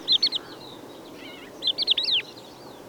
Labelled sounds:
Crested Lark (Galerida cristata)
- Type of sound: flight call
- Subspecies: magna
- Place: Kocsu, Kazakhstan
- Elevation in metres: 228
- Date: 2011-04-06 10:30